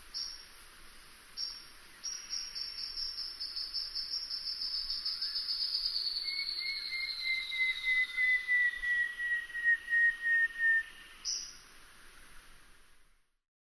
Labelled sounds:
Yellow Longbill (Macrosphenus flavicans)
- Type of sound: song